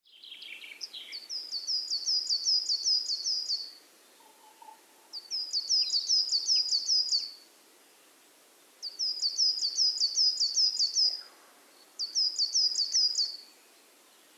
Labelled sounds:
Coal Tit (Periparus ater)
- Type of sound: call, song
- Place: Madonas novads, Vidzeme, Latvia
- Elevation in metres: 100
- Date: 2017-04-14 10:52
- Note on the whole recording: First singing, then soft calls while foraging close in sight. Recorded from webcam Lesser spotted eagle (Mazais erglis) 2 Madonas novads, Vidzeme, Latvia